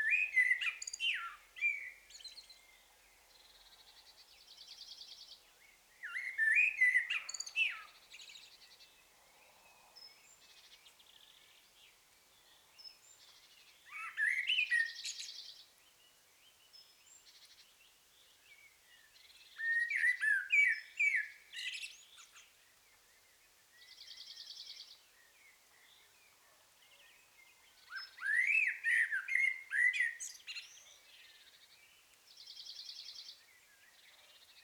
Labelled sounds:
Common Blackbird (Turdus merula)
- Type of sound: song